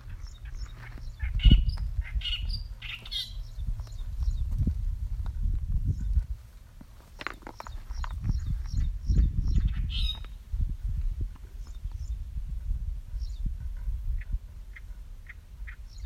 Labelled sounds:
Clamorous Reed Warbler (Acrocephalus stentoreus)
- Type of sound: song